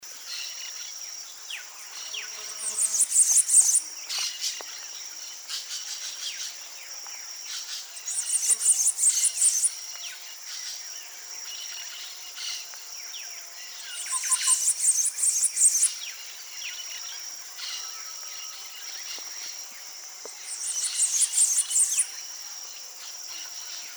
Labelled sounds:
Bananaquit (Coereba flaveola)
- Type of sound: song
- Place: Peru Portillo, S of Iberia, Madre de Dios, Peru
- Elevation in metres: 300
- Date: 2011-11-19 09:05